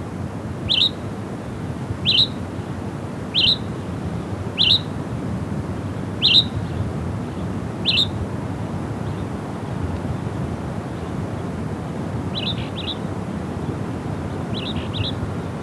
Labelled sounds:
Sierran Elaenia (Elaenia pallatangae)
- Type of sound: dawn song